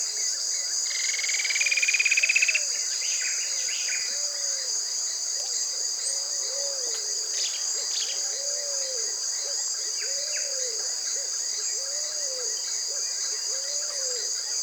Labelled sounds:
Amazonian Streaked Antwren (Myrmotherula multostriata)
- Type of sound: call, song
- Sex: female
- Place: Reserva Natural Palmarí, Rio Javarí, AM, Brazil
- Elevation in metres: 80